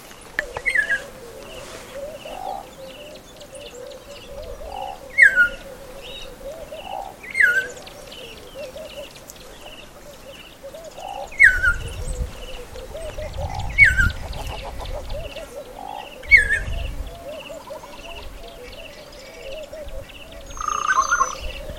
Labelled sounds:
Slate-colored Boubou (Laniarius funebris)
- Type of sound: song
- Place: Melka Ghebdu, Amhara, Ethiopia
- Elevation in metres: 1300
- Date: 2018-11-28 10:00